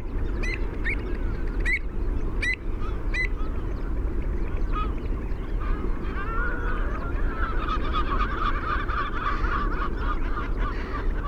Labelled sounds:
Pied Avocet (Recurvirostra avosetta)
- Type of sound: call